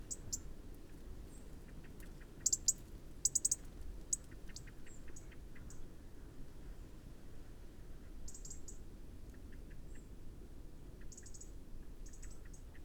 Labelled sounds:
European Robin (Erithacus rubecula)
- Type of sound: call
- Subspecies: melophilus
- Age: adult
- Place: Ryedale District, (near Helperthorpe), North Yorkshire, England, United Kingdom
- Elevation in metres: 80
- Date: 2020-10-04 06:41
- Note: Robin call ... dpa 4060s in parabolic to MixPre3 ... not edited ... background noise